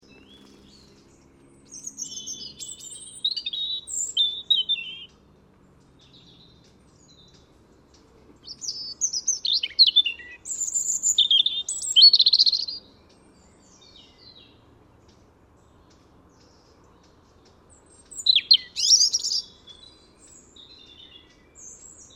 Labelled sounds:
European Robin (Erithacus rubecula)
- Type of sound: song
- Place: El Bruc, Anoia, Catalunya, Spain
- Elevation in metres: 600
- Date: 2021-02-20 18:00